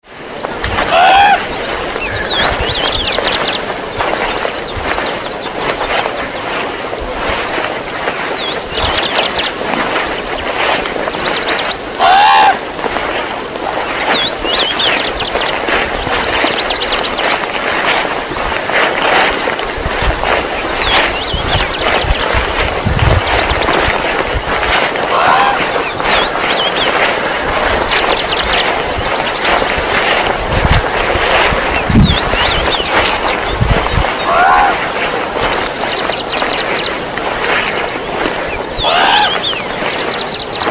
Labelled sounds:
Northern Raven (Corvus corax)
- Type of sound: call
- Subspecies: kamtschaticus
- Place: Yelizovsky District, Kamchatka Krai, Russian Federation
- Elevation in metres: 10
- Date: 2019-07-03 07:00
- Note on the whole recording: Likely fully fledged juvenil bird. There were a few individuals, likely a family